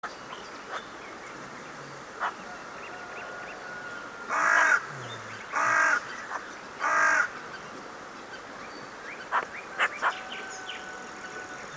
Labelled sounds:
Carrion Crow (Corvus corone)
- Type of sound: call
- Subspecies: orientalis
- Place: Temirlan, Ordabasy District, South Kazakhstan, Kazakhstan
- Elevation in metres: 280
- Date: 2014-05-15 04:30